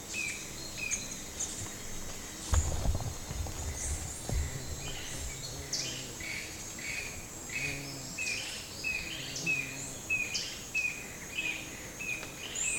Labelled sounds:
Yellow-throated Antwren (Myrmotherula ambigua)